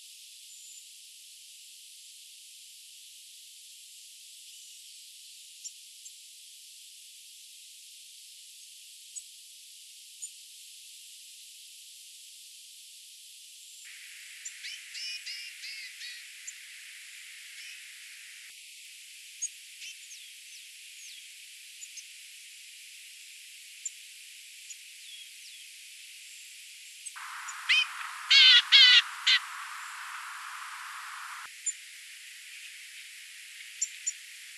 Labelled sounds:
Willow Tit (Poecile montanus)
- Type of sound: call